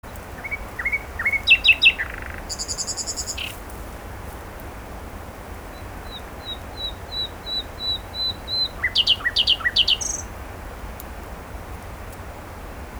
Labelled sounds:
Common Nightingale (Luscinia megarhynchos)
- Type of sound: song
- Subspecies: golzii
- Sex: male
- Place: Zhabagly, Tulkibas, South Kazakhstan, Kazakhstan
- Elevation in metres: 1900
- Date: 2014-05-14 03:30